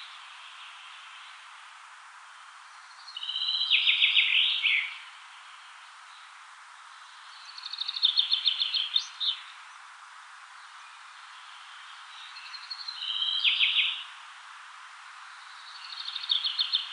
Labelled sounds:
Common Chaffinch (Fringilla coelebs)
- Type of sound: song